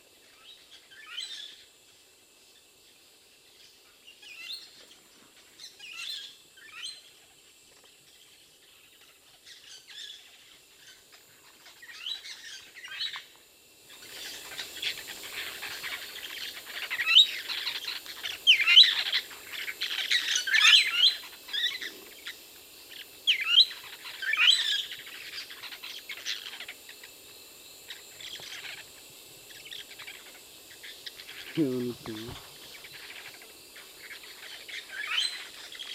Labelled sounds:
Brown-hooded Parrot (Pyrilia haematotis)
- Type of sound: call